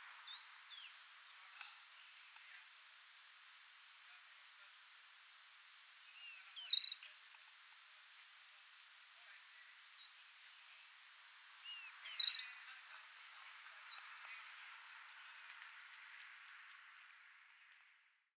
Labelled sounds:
Taiwan Fulvetta (Fulvetta formosana)
- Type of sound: song